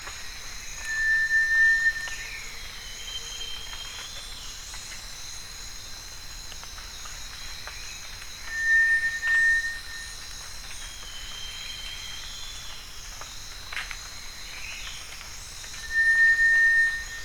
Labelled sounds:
Cinereous Tinamou (Crypturellus cinereus)
- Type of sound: ID certainty 100%. (Archiv. tape 353 side B track 43 seq. A)